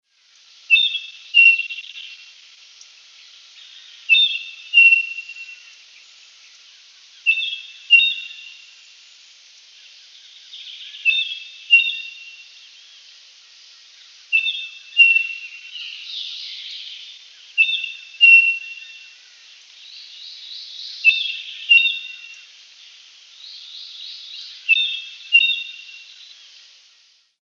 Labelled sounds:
Striped Cuckoo (Tapera naevia)
- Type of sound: song
- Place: PN Iguazu, Misiones, Argentina
- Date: 1996-08-16